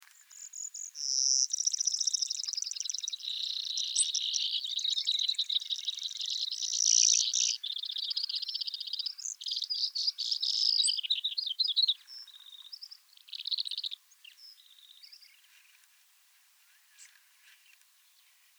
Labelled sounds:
Brewer's Sparrow (Spizella breweri)
- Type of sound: song
- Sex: male
- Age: adult
- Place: San Bernardino National Wildlife Refuge, Cochise County, Arizona, United States
- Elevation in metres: 1100
- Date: 2020-04-10 07:22
- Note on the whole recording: song from a loose group of a half dozen migrants; one had some unusually sweet phrases